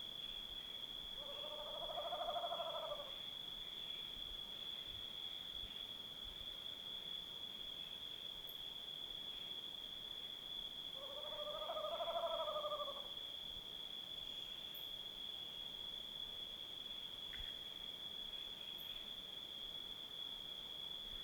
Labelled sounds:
Tawny Owl (Strix aluco)
- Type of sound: song